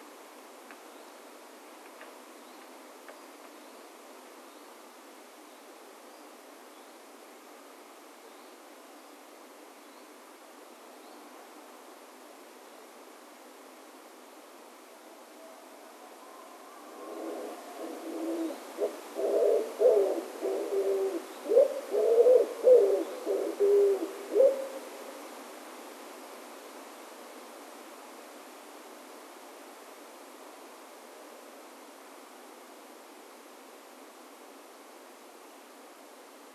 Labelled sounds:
Common Wood Pigeon (Columba palumbus)
- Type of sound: song
- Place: Stadtwald Augsburg, WEST OF LANGES GERÄUMT, Germany
- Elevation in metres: 500
- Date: 2015-08-12 12:00
- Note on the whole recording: in mixed forest >> sound was trapped. --- "song" & "wing-moving" at: 0:00, 1:00, 2:30, 2:37, 2:51